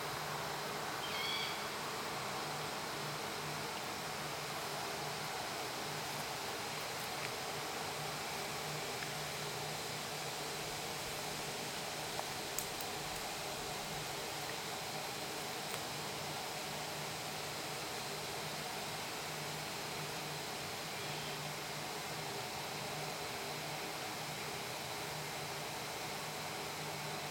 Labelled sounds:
Great Horned Owl (Bubo virginianus)
- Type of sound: begging call
- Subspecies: virginianus
- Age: juvenile
- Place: Helen Keller National Center, Sands Point, New York, United States
- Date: 2016-07-10 21:54
- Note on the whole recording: Shrieks from at least one and possibly two fledglings (one close, one distant). Quite a shock to see owls at this site!